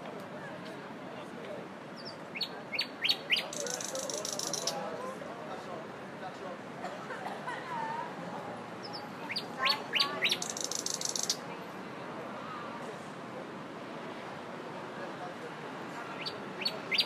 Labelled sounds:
Thrush Nightingale (Luscinia luscinia)
- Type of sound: song